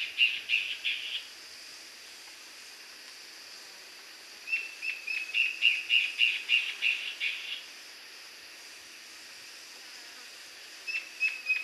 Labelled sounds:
Yellow-breasted Warbling Antbird (Hypocnemis subflava)